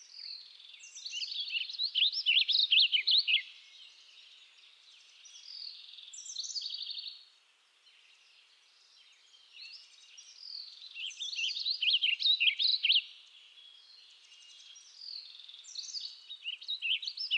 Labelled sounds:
Warbling Vireo (Vireo gilvus)
- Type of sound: song